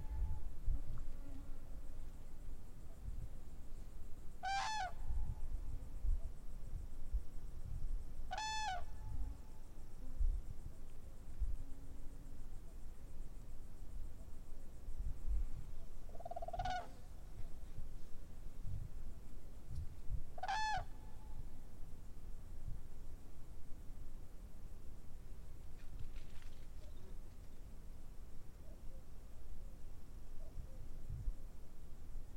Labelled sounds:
Common Crane (Grus grus)
- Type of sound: call